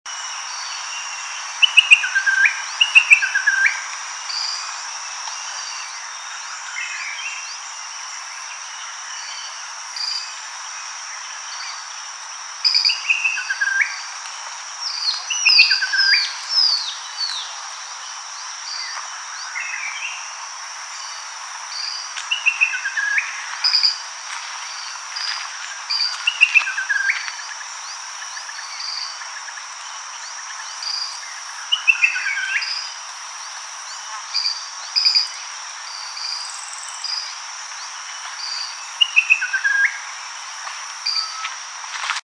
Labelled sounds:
Bocage's Bushshrike (Chlorophoneus bocagei)
- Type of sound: song
- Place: Buhoma2, Bwindi Impenetrable Forest, Uganda
- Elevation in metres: 1500
- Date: 2012-09-06 15:30
- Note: Same bird responding to playback of XC113296